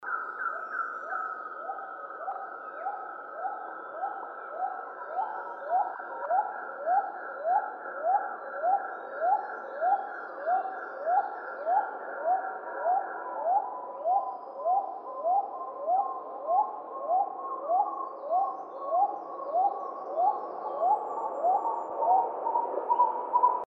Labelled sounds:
Little Cuckoo-Dove (Macropygia ruficeps)
- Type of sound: song
- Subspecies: ruficeps
- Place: Mt Ijen access road, Kabupaten Banyuwangi, Jawa Timur, Indonesia
- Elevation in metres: 1800
- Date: 2019-02-18 06:46